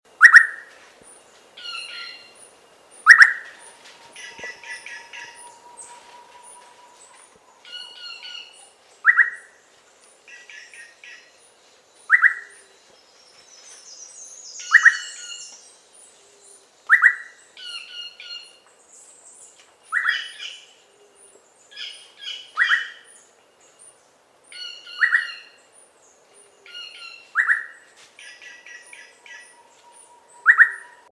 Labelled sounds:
Schwartz's Antthrush (Chamaeza turdina)
- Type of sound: call
- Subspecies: chionogaster
- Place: Henri Pittier NP, Aragua, Venezuela
- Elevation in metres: 1100
- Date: 2009-02-27